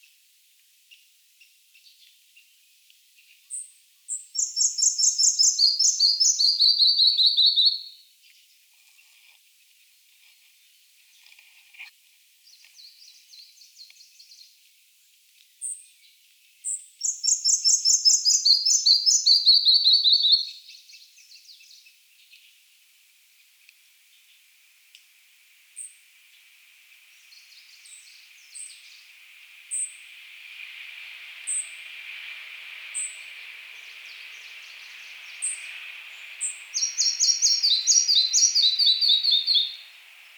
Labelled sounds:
Red-breasted Flycatcher (Ficedula parva)
- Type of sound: song